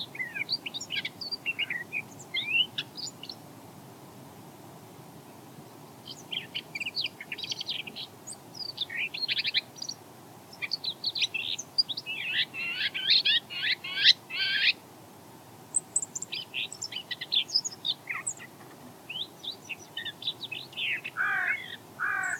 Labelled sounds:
Common Whitethroat (Curruca communis)
- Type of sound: song